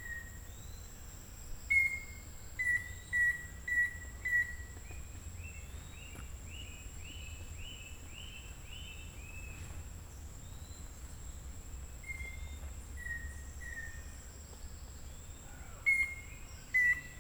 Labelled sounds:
Black-faced Antthrush (Formicarius analis)
- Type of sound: song